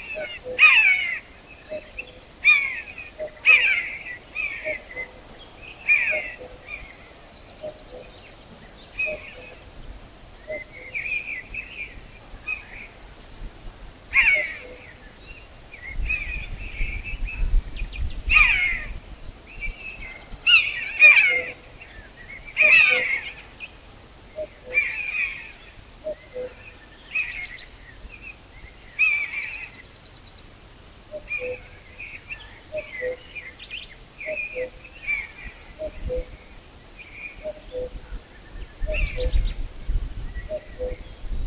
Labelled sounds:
Common Buzzard (Buteo buteo)
- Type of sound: flight call